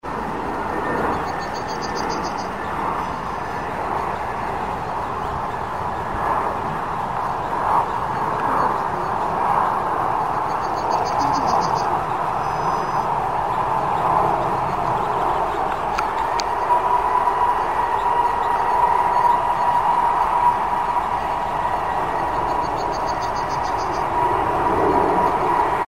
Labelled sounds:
Yellowhammer (Emberiza citrinella)
- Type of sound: song
- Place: Wahner Heide Geisterbusch, near Cologne, Germany
- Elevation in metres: 90
- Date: 2008-05-01 08:00
- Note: male Yellowhammer with prominent chestnut-rufous moustache stripes meeting under the bill, similar to 'yellow-type' hybrids from the zone of contact with Pine Bunting in Russia. Poor recording from digital camera, with much aeroplane noise from nearby airport